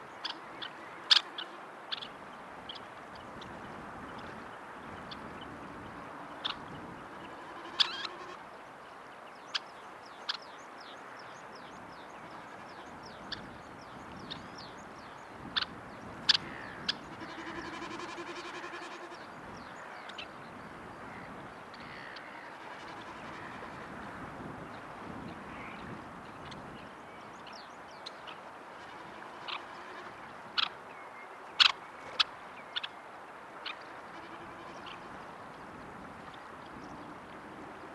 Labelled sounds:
Red-necked Phalarope (Phalaropus lobatus)